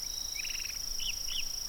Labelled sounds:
Chalk-browed Mockingbird (Mimus saturninus)
- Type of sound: call
- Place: Parque Nacional Serra da Canastra, São Roque de Minas, MG, Brazil
- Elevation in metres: 1100
- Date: 2017-01-07 18:00